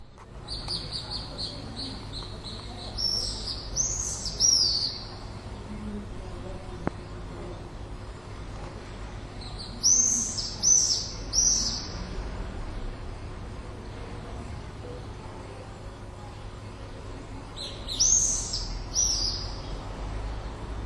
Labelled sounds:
Pallid Swift (Apus pallidus)
- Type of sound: flight call
- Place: Acquaviva delle Fonti, Province of Bari, Apulia, Italy
- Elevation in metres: 300
- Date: 2012-07-11 20:00